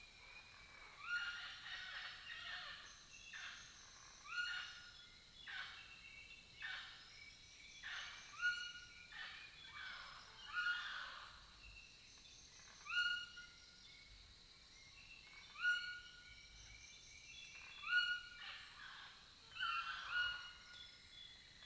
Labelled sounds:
White-throated Toucan (Ramphastos tucanus)
- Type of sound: song
- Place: PNN Chiribiquete, Solano, Caquetá, Colombia
- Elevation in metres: 350
- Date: 2000-01-01